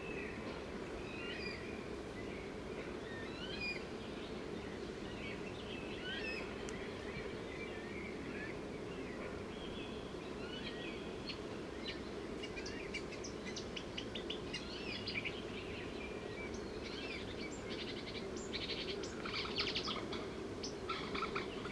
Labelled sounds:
Marsh Warbler (Acrocephalus palustris)
- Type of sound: song